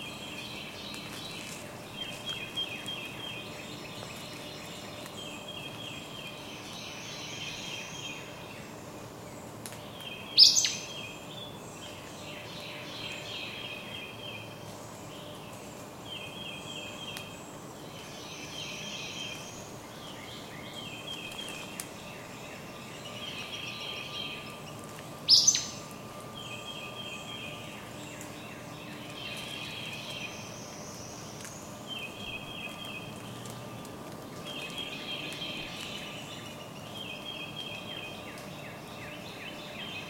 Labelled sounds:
Acadian Flycatcher (Empidonax virescens)
- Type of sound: song